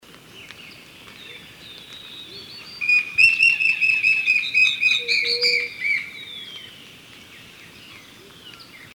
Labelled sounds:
Pacific Hornero (Furnarius cinnamomeus)
- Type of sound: song
- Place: Loja: Tambo Negro 10 km E Macará, Ecuador
- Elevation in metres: 650
- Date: 1991-02-04 06:48